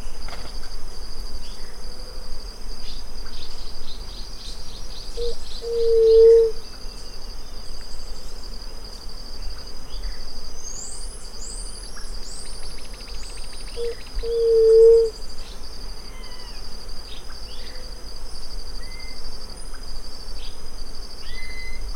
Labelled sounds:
White-tipped Dove (Leptotila verreauxi)
- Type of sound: song